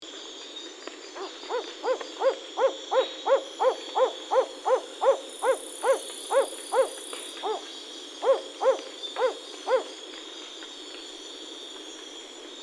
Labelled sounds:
Long-tailed Potoo (Nyctibius aethereus)
- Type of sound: call
- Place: Cristalino Jungle Lodge, MT, Brazil
- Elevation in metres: 250
- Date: 2009-10-03 23:40